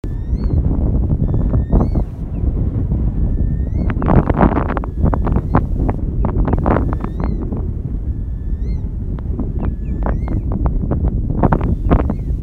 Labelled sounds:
Eurasian Curlew (Numenius arquata)
- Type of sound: call
- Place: Coxs Bazar, Bangladesh
- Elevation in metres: 0
- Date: 2018-12-16 15:00